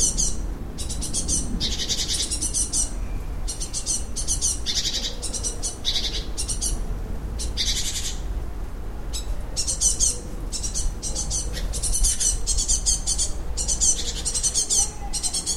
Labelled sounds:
Great Tit (Parus major)
- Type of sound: call (young asking for food + 1 adult)